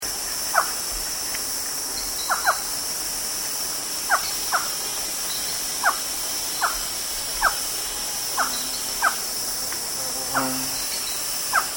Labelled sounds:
White-shouldered Antshrike (Thamnophilus aethiops)
- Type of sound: call, (alarm) calls
- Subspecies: kapouni
- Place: Bolivia Sajta, Cochabamba, Bolivia
- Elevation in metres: 250
- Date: 1994-11-30 10:30